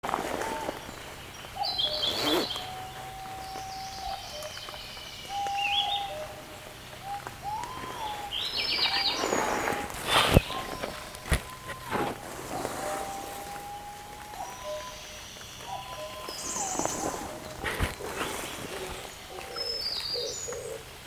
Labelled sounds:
White-bellied Green Pigeon (Treron sieboldii)
- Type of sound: song
- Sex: male
- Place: Gornyy Khutor, Chernigovskiy rayon, Primorskiy kray, Russian Federation
- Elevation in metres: 180
- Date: 2015-05-20 08:00